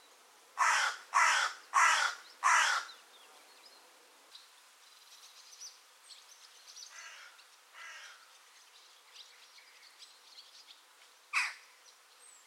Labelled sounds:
Carrion Crow (Corvus corone)
- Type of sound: call, flight call
- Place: Underhill Farm, Peak National Park, Staffordshire, England, United Kingdom
- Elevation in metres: 340
- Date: 2017-08-25 10:00